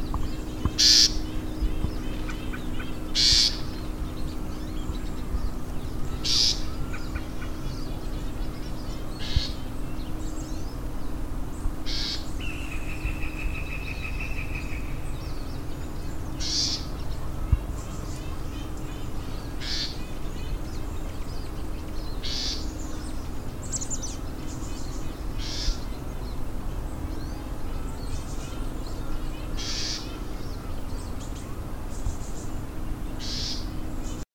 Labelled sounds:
Bewick's Wren (Thryomanes bewickii)
- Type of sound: call